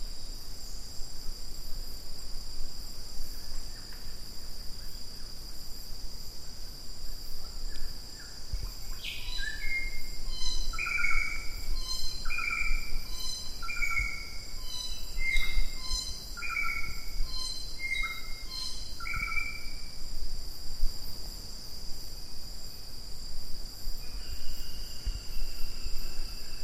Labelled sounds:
Spangled Drongo (Dicrurus bracteatus)
- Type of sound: call, song, song ?
- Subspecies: morotensis
- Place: East Morotai, Morotai Island, North Maluku, Indonesia
- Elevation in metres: 540
- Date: 2014-07-05 14:07